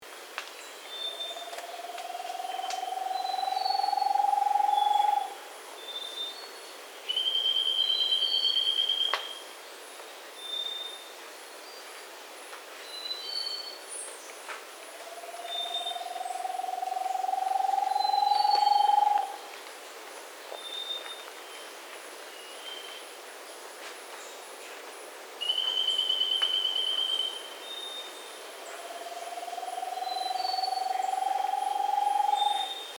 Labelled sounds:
Great Antpitta (Grallaria excelsa)
- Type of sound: song
- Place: Parque Nacional Yacambú, Lara, Venezuela
- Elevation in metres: 1800
- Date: 2008-06-27 16:15